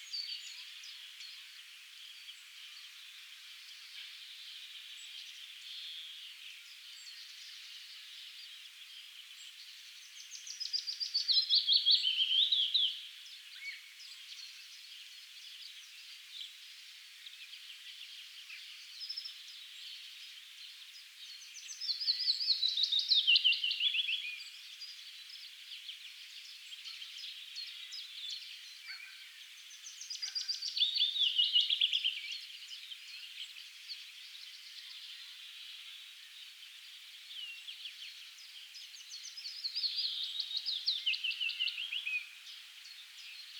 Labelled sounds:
Willow Warbler (Phylloscopus trochilus)
- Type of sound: song